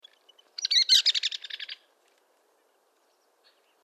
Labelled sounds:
Hairy Woodpecker (Leuconotopicus villosus)
- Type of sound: call, interaction calls
- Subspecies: leucothorectis
- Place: Scott Able Canyon, Sacramento Mountains, Otero County, New Mexico, United States
- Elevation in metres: 2600
- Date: 2020-06-18 07:12